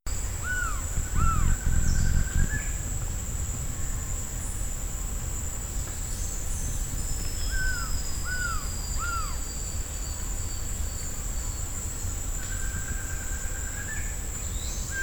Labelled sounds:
Black-throated Trogon (Trogon rufus)
- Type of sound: song
- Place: Pipeline Road, Soberania National Park, Panama
- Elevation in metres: 70
- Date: 2017-03-23 08:17
- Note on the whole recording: Many songs (e.g., 0:00, 0:07, 0:14, 0:20) here. This is the same individual as the louder one in XC361046, and the same individual as one of the males in XC361063. Black-striped Woodcreeper sings loudly at 0:38